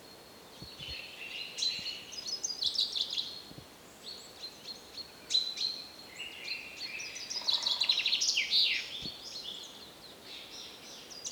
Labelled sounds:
Common Chaffinch (Fringilla coelebs)